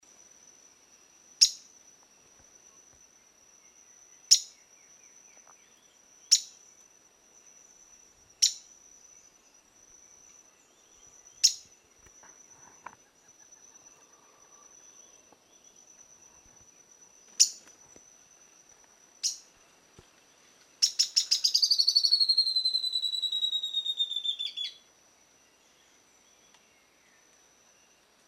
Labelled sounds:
Rufous-breasted Leaftosser (Sclerurus scansor)
- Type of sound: call, song
- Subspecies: cearensis
- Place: Araripe National Forest, Crato, Ceará State, Brazil
- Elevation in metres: 800
- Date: 2009-01-28 10:00